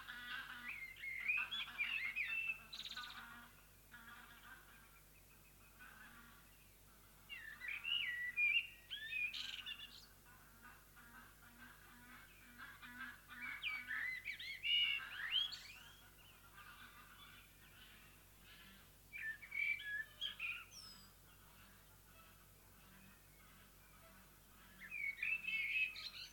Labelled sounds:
Common Blackbird (Turdus merula)
- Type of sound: dawn song